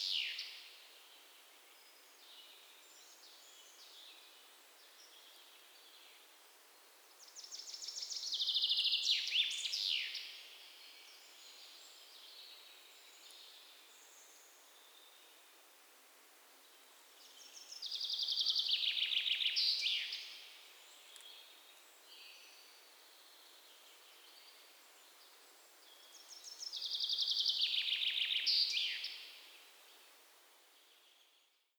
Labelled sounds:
Common Chaffinch (Fringilla coelebs)
- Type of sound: song